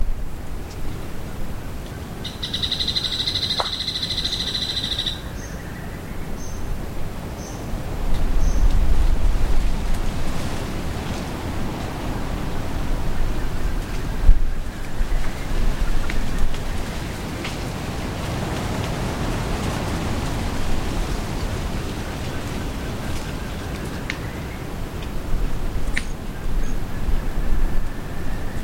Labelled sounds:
Blood-colored Woodpecker (Veniliornis sanguineus)
- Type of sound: song
- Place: Abary Creek, 65km SE Georgetown, Guyana
- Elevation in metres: 0
- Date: 2010-03-22 08:12
- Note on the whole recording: natural vocalization, wind and tree creaking/scraping